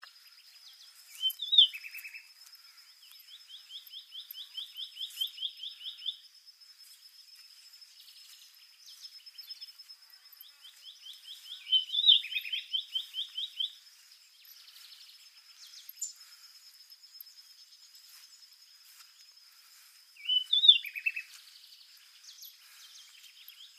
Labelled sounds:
Speckle-breasted Wren (Pheugopedius sclateri)
- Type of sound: song
- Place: CECAF, Líbano, Tolima, Colombia
- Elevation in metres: 1500
- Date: 2018-12-05 08:36